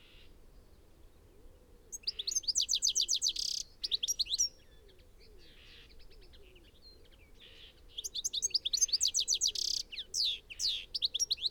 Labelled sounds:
European Goldfinch (Carduelis carduelis)